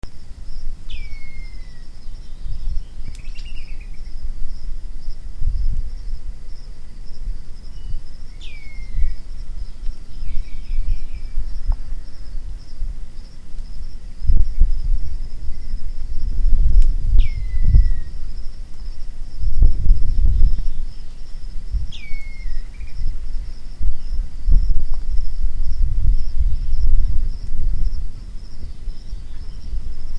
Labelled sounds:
Flammulated Flycatcher (Ramphotrigon flammulatum)
- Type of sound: song
- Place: El Sumidero, Tuxtla Gutierrez, Chiapas, Mexico
- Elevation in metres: 1250
- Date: 2007-06-19 11:30